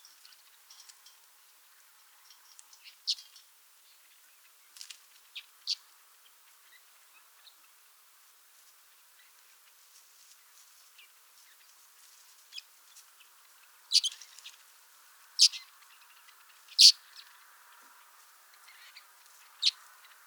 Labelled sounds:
Snow Bunting (Plectrophenax nivalis)